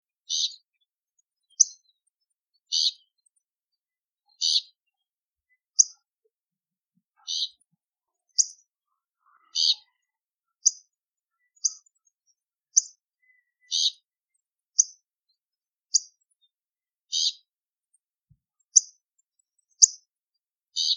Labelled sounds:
Corn Bunting (Emberiza calandra)
- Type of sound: call
- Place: Geyikli, Ezine, Çanakkale, Turkey
- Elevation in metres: 0
- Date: 2018-06-09 19:42